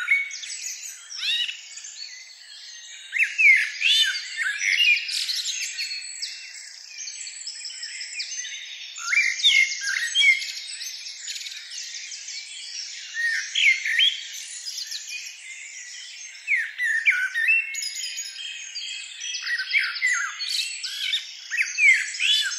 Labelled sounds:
Common Blackbird (Turdus merula)
- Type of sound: song